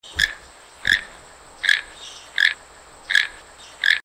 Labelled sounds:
Keel-billed Toucan (Ramphastos sulfuratus)
- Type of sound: call
- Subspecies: brevicarinatus
- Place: La Tirimbina Lodge, Costa Rica
- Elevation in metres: 150
- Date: 2012-07-11
- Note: sitting atop a dead snag only got four croaks before it flew off